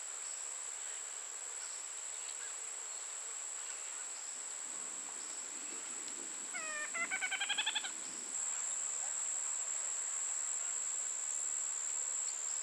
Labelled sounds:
Little Cuckoo (Coccycua minuta)